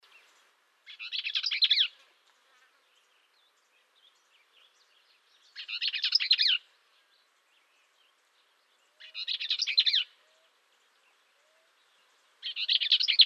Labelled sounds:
Bell's Vireo (Vireo bellii)
- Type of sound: call, song
- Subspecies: arizonae
- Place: San Bernardino National Wildlife Refuge, Cochise County, Arizona, United States
- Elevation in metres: 1100
- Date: 2015-05-17 11:18
- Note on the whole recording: singing from one meter up in a mesquite thicket, moving steadily away; a couple extra flourishes and scolds in the second half, e.g., after 0:41